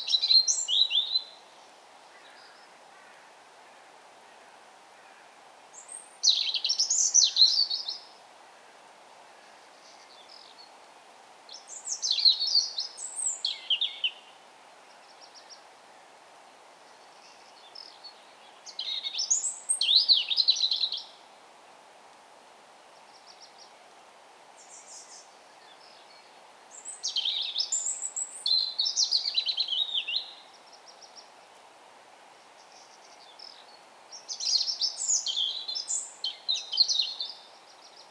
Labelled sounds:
European Robin (Erithacus rubecula)
- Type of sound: song